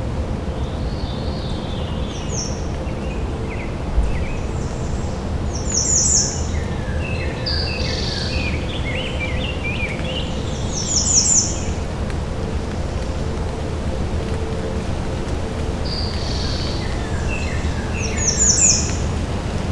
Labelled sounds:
Rose-breasted Grosbeak (Pheucticus ludovicianus)
- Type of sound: song